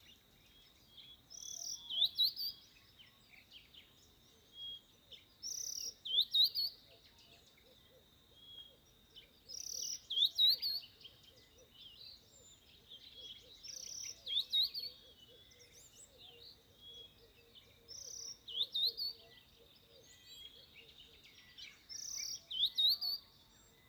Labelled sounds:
Brown-backed Scrub Robin (Cercotrichas hartlaubi)
- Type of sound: song
- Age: adult
- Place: Domaine de Petpenoun, Cameroon
- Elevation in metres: 1100
- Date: 2023-12-02 07:30
- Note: No modification. Bird was sitting in the top of a small tree, endlessly singing this simple song. Glorious morning